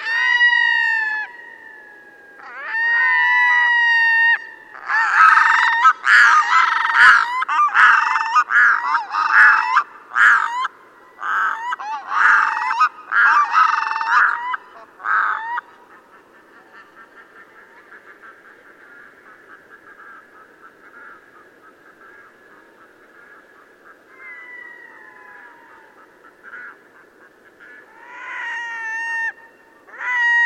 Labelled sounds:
Red-throated Loon (Gavia stellata)